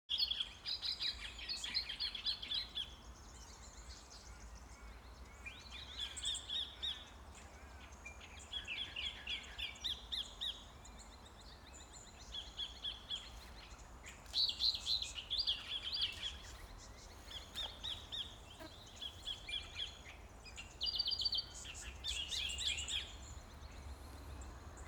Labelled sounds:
Australian Reed Warbler (Acrocephalus australis)
- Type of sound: call
- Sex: male
- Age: adult
- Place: Newstead, Mount Alexander Shire, Victoria, Australia
- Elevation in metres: 220
- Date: 2023-11-10 18:00
- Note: Many species calling, and numerous warblers seen. They were darting back and forth across the river. Good weather